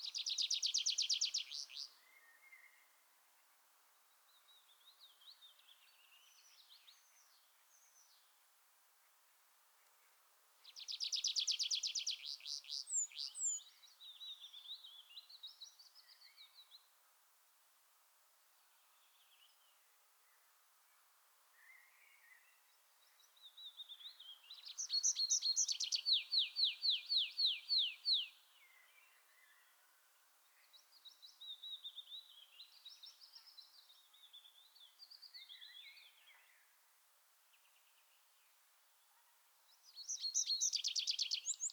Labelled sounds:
Tree Pipit (Anthus trivialis)
- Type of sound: song